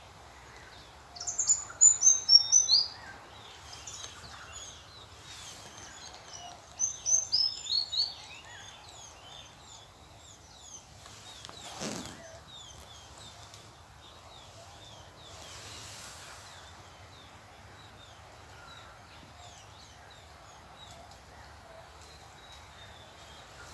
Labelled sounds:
Arafura Fantail (Rhipidura dryas)
- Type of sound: song
- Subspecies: dryas
- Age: adult
- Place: Lee Point, Darwin Municipality, Northern Territory, Australia
- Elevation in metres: 10
- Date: 2021-08-09 07:56